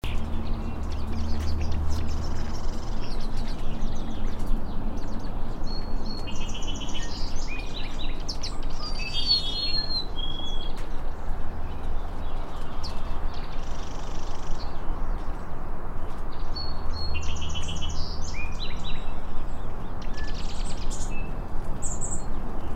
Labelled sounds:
Golden-crowned Sparrow (Zonotrichia atricapilla)
- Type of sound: call, song
- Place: Swan Lake, Victoria, Vancouver Island, BC, Canada
- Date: 2013-04-14 08:11